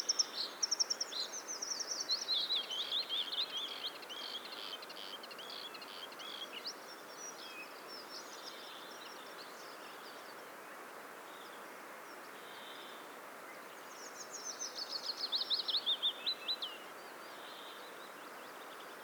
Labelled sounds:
Bluethroat (Luscinia svecica)
- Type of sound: song